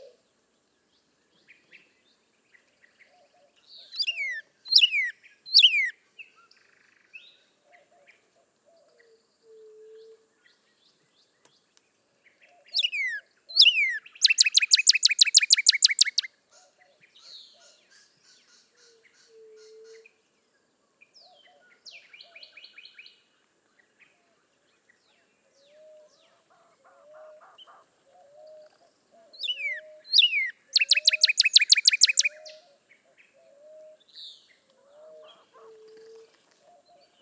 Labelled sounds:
Northern Cardinal (Cardinalis cardinalis)
- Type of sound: song